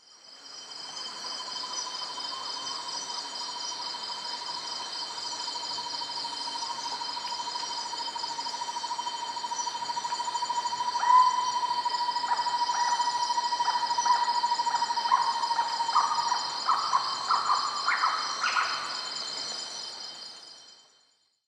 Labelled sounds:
Asian Barred Owlet (Glaucidium cuculoides)
- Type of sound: call
- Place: Huai Kha Khaeng Wildlife Sanctuary, Amphoe Mae Poen, Chang Wat Nakhon Sawan, Thailand
- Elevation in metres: 220
- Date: 2014-12-07 21:30
- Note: Trilling call joined by a second bird with accelerating call